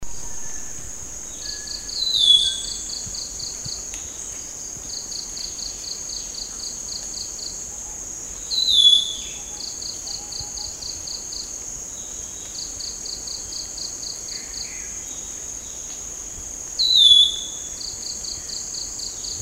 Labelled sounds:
Bornean Black-capped Babbler (Pellorneum capistratoides)
- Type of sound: call
- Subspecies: morrelli
- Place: Rainforest Discovery Center, Forest Trail, Sepilok, Sandakan, Sabah, Malaysia
- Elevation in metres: 300
- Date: 2009-08-06